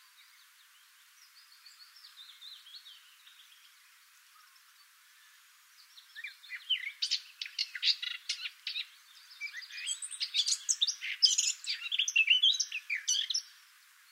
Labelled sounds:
Eurasian Blackcap (Sylvia atricapilla)
- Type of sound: song